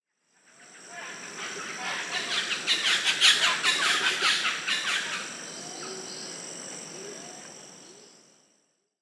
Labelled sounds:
Spangled Drongo (Dicrurus bracteatus)
- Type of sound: call
- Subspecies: bracteatus
- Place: Tully Falls National Park, Queensland, Australia
- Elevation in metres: 850
- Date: 2017-01-23 08:30